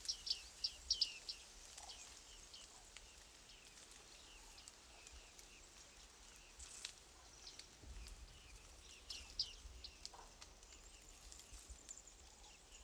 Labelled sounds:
Bearded Reedling (Panurus biarmicus)